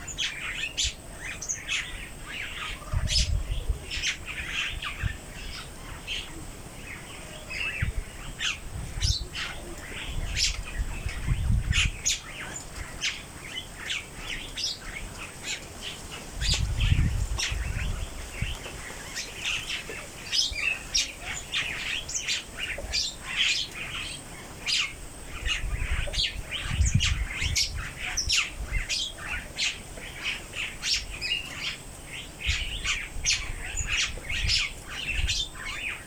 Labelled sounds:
Lesser Blue-eared Starling (Lamprotornis chloropterus)